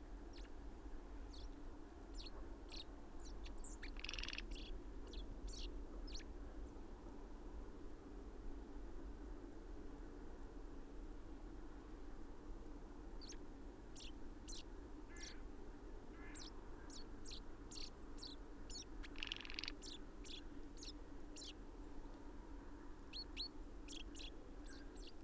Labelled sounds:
Common Chaffinch (Fringilla coelebs)